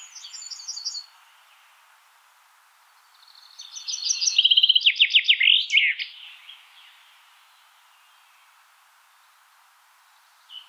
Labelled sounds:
Common Chaffinch (Fringilla coelebs)
- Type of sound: song